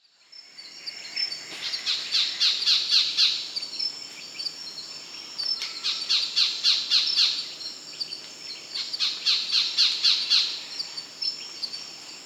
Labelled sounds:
White-faced Robin (Tregellasia leucops)
- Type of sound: song
- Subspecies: albigularis
- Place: Cook's Hut Camping Area, Iron Range National Park, Queensland, Australia
- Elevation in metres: 40
- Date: 2018-08-29 06:00